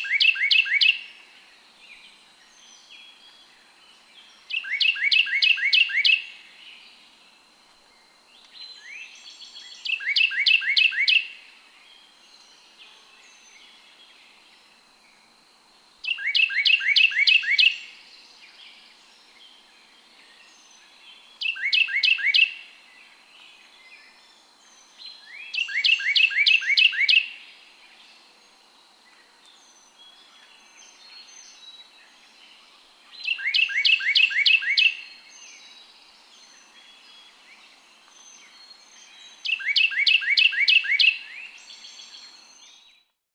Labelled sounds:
Carolina Wren (Thryothorus ludovicianus)
- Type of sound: song